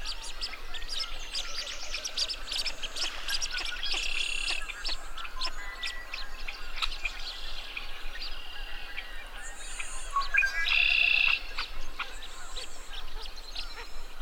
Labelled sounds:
Blåvingeand (Anas discors)
- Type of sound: call